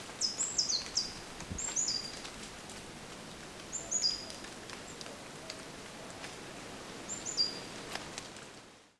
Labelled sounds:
Coal Tit (Periparus ater)
- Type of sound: call
- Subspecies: ledouci
- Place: Djebel Statir, Ghardimaou, Jendouba, Tunisia
- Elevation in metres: 1000
- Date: 2015-11-13 13:10